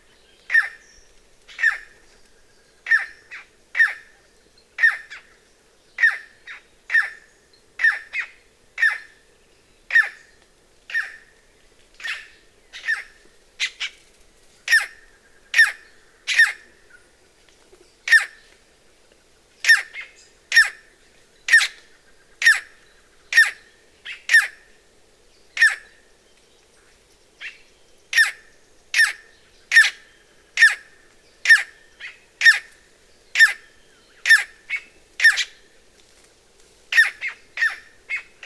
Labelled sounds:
Scarlet-throated Tanager (Compsothraupis loricata)